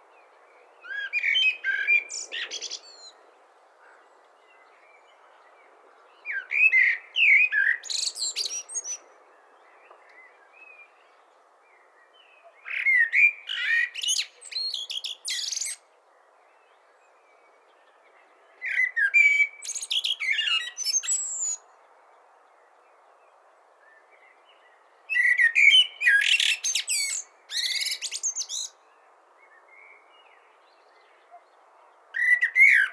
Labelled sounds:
Common Blackbird (Turdus merula)
- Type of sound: song